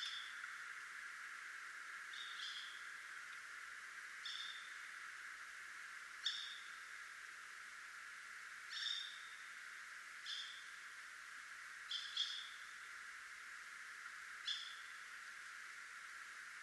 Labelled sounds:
Northern Hawk-Owl (Surnia ulula)
- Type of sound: flight call, vit-vit-calls
- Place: Straumsbukta SNI, Norway
- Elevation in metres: 10
- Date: 2013-09-25 04:00
- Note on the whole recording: Recording all night in shrub/birch forest and at 4 in the morning these calls were recorded, after half a minute also another call was heard, XC148674 Zoom H6 Telinga PIP on tripod ab. 4 meters above ground